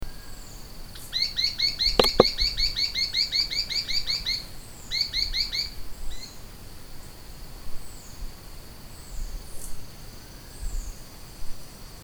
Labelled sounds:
Azara's Spinetail (Synallaxis azarae)
- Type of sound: song
- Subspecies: superciliosa
- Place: Abajo de Aguada del Tigre, PN Calilegua, Jujuy, Argentina
- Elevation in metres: 1300
- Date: 2013-01-25